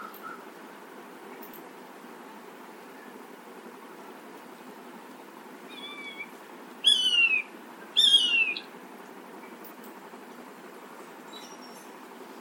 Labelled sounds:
Shikra (Accipiter badius)